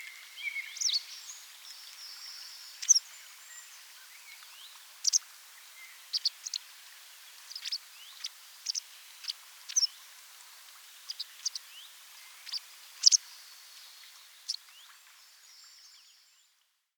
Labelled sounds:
White Wagtail (Motacilla alba)
- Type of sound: call